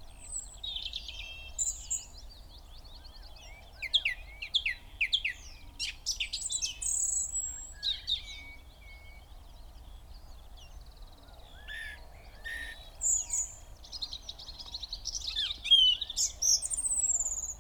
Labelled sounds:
Song Thrush (Turdus philomelos)
- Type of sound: song